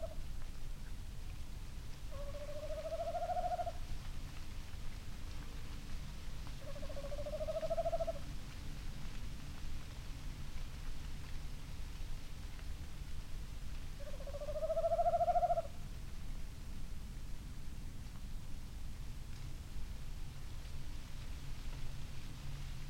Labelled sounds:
Tawny Owl (Strix aluco)
- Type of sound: call